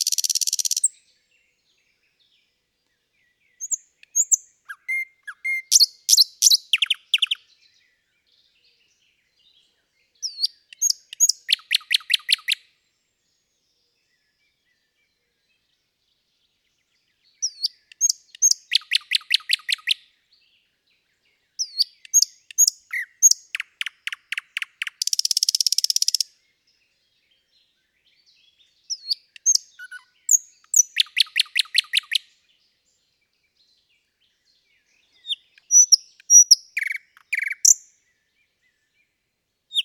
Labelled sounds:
Thrush Nightingale (Luscinia luscinia)
- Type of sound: song